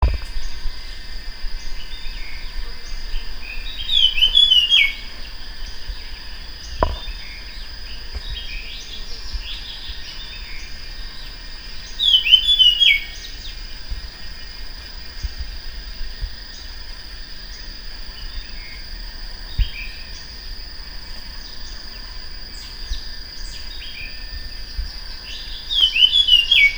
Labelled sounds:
Dusky Fulvetta (Schoeniparus brunneus)
- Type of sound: song
- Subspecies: argutus
- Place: Hainan, China
- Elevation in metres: 1100
- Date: 2010-06-13 15:00